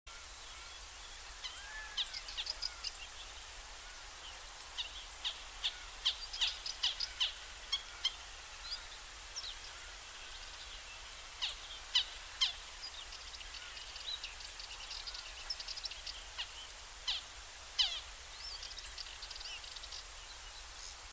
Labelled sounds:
Montagu's Harrier (Circus pygargus)
- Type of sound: call
- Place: bollullos par del condado, huelva, andalucía, Spain
- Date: 2016-06-25